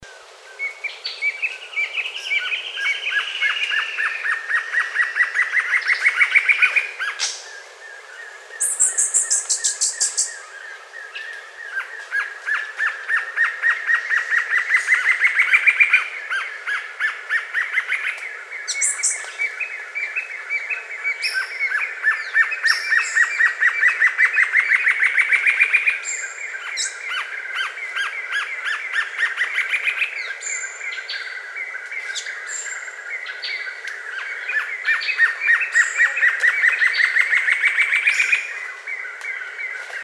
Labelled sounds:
Black-crested Antshrike (Sakesphorus canadensis)
- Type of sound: song
- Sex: male
- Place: Novo Airao, Amazonas, Brazil
- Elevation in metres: 20
- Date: 2012-06-30 08:30